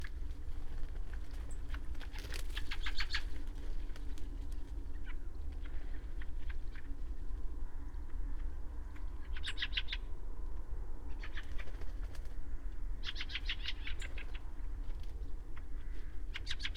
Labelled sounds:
Fieldfare (Turdus pilaris)
- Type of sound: call
- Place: Ryedale District (near Helperthorpe), North Yorkshire, England, United Kingdom
- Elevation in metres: 90
- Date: 2016-11-23 07:33